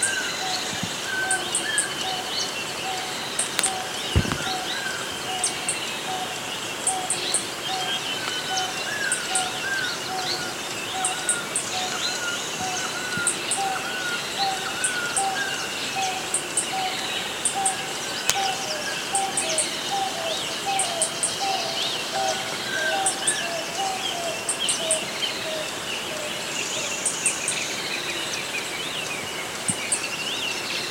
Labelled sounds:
Toucan Barbet (Semnornis ramphastinus)
- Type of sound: duet